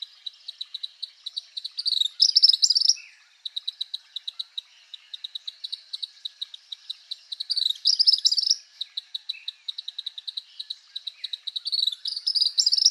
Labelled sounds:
Tropical Kingbird (Tyrannus melancholicus)
- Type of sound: dawn song